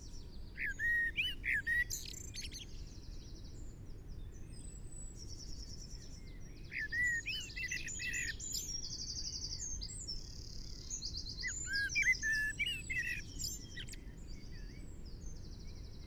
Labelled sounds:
Common Blackbird (Turdus merula)
- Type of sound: song